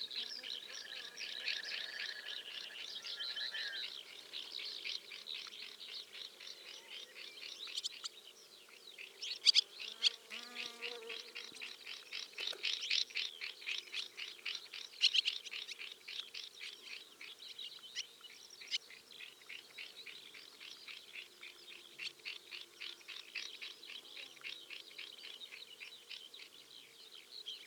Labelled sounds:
Swinhoe's Snipe (Gallinago megala)